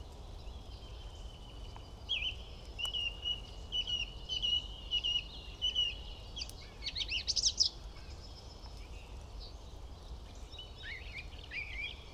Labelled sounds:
Song Thrush (Turdus philomelos)
- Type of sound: song